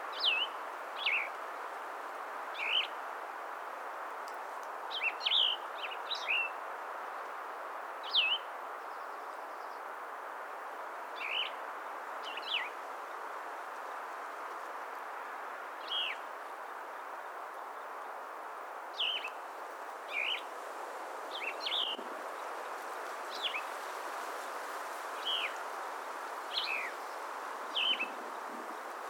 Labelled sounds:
Plumbeous Vireo (Vireo plumbeus)
- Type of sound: song